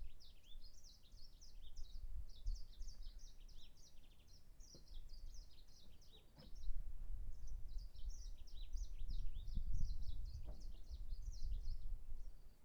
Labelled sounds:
Reichenow's Seedeater (Crithagra reichenowi)
- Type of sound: song